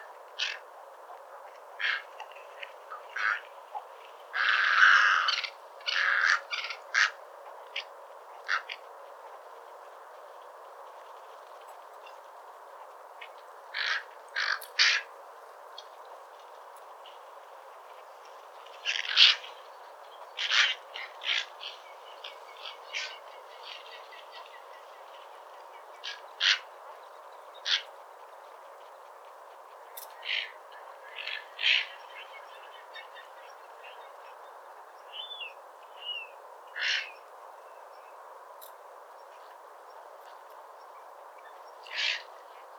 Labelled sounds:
Western Cattle Egret (Bubulcus ibis)
- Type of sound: call
- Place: Grosseto, Provincia di Grosseto, Toscana, Italy
- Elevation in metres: 0
- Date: 2011-01-14 17:30